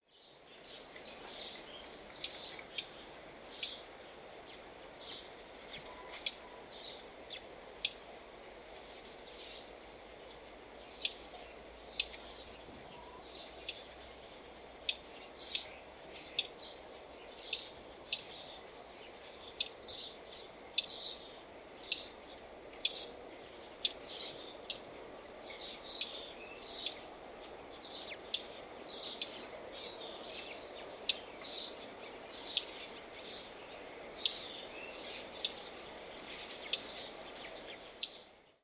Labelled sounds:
Dusky Warbler (Phylloscopus fuscatus)
- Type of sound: call
- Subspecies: fuscatus
- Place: Muraviovka Park, Russian Federation
- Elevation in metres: 120
- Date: 2016-05-21 10:10